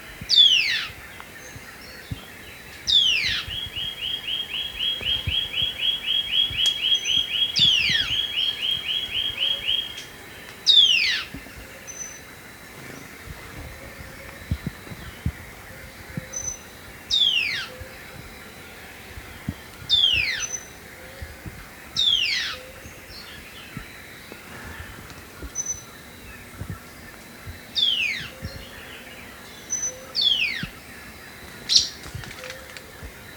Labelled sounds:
Dot-backed Antbird (Hylophylax punctulatus)
- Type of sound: song